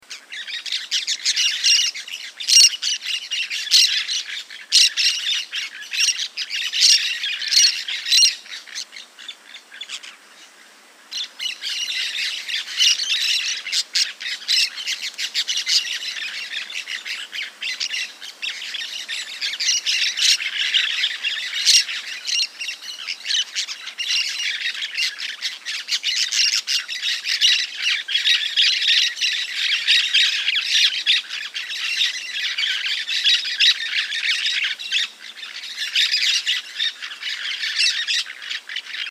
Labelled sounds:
Tui Parakeet (Brotogeris sanctithomae)
- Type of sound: call
- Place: Oceania, Madre de Dios, Peru
- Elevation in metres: 250
- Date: 2009-10-30 12:00